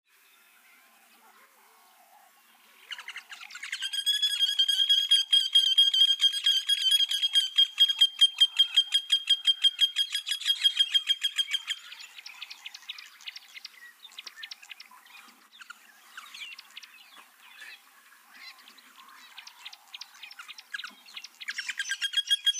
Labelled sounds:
Nubian Woodpecker (Campethera nubica)
- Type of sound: alarm call, call
- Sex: female, male
- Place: Tarangire National Park, Manyara, Tanzania
- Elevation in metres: 1200
- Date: 2011-11-11 07:53
- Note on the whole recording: Pair giving alarm calls and other quiet calls in between. Habitat: dry woodland and savannah